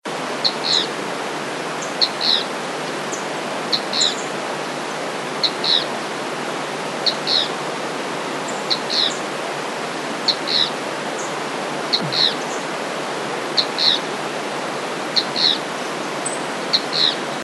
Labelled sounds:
White-browed Tapaculo (Scytalopus superciliaris)
- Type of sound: song
- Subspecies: superciliaris
- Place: Tucumán: above Tafí del Valle, Argentina
- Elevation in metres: 2424
- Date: 2001-10-07 19:00
- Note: Alder wood near stream in steep ravine